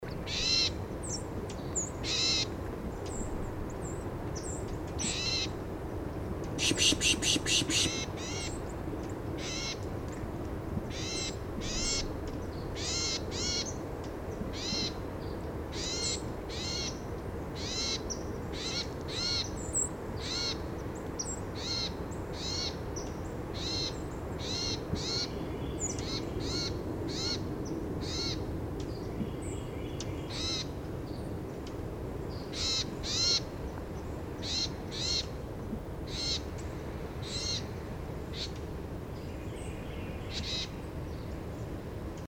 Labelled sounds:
Carolina Wren (Thryothorus ludovicianus)
- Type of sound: call
- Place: Oxford, Lafayette County, Mississippi, United States
- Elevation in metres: 90
- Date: 2015-12-27 10:00
- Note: Natural sound. Bird was ~10m from me moving through a briar thicket. State waterfowl refuge along the margins of USACE flood control reservoir. Strip along the lake margins ~1km wide of moist soil grassland with mix of forbs, native warm season grasses (Andropogon, Schyzachyrium, Eragrostis, Aristida, etc.), and some sparse woody vegetation (Cephalanthus, Quercus saplings, etc.) bounded by oak hickory forest and, in places, pine plantation. Three or four shallow waterfowl impoundments partially flooded in the winter. No edits. Fostex FR-2 digital recorder with Sennheiser microphone and Telinga pro 22" parabolic reflector